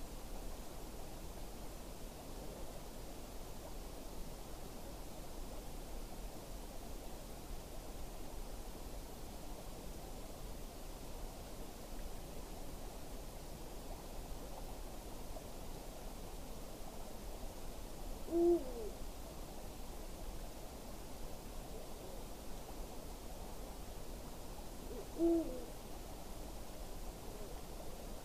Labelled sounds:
Eurasian Eagle-Owl (Bubo bubo)